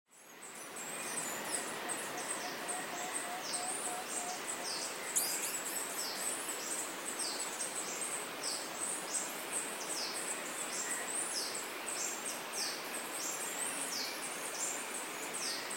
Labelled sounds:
Plain-backed Antpitta (Grallaria haplonota)
- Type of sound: song
- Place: Parque Nacional Podocarpus, Bombuscaro, Zamora Chinchipe, Ecuador
- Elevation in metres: 1000
- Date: 2014-12-01 06:00